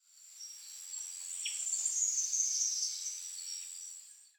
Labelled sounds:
Lovely Fairywren (Malurus amabilis)
- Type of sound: song
- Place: Iron Range NP, Queensland, Australia
- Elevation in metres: 40
- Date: 2013-07-23 06:30
- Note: Recorded at dawn in Iron Range NP. Habitat: tropical rainforest (roadside). Recording modified slightly: amplifying, high pass filtering (< 1000 Hz, some extra filtering < 4000 Hz), some noise removal